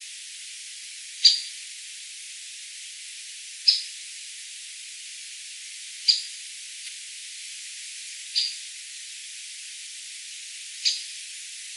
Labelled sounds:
Great Spotted Woodpecker (Dendrocopos major)
- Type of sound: alarm call
- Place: East of awo-Senioren Haunstetten - near Augsburg, Germany
- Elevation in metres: 500
- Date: 2015-06-13 19:30